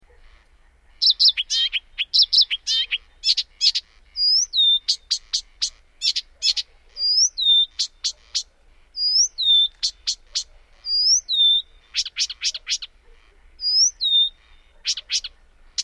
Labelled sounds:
Blyth's Reed Warbler (Acrocephalus dumetorum)
- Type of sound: song
- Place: Wasilków, białostocki, Podlaskie Voivodeship, Poland
- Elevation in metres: 150
- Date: 2013-06-13 00:30